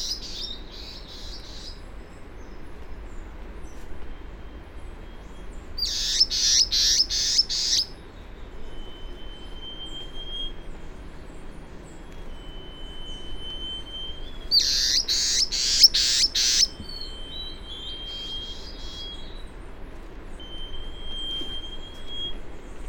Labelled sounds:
Rufous-tailed Antbird (Drymophila genei)
- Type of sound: song